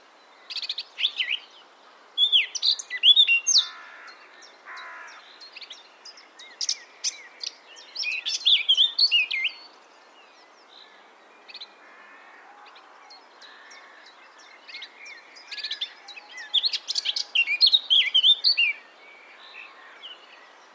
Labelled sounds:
Eurasian Blackcap (Sylvia atricapilla)
- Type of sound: song
- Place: Rochefort, Namur, Région wallonne, Belgium
- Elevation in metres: 170
- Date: 2015-04-25 14:30